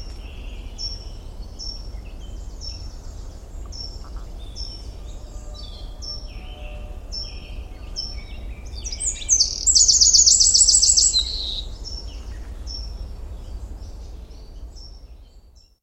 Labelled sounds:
Eurasian Wren (Troglodytes troglodytes)